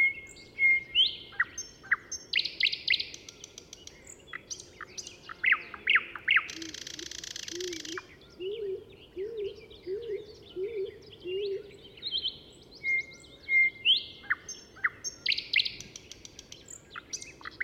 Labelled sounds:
Thrush Nightingale (Luscinia luscinia)
- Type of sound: song